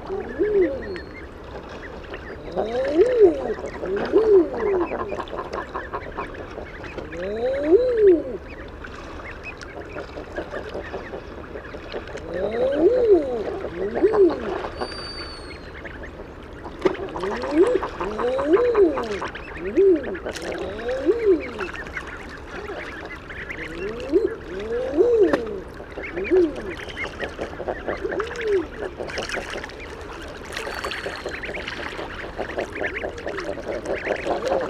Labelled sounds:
Common Eider (Somateria mollissima)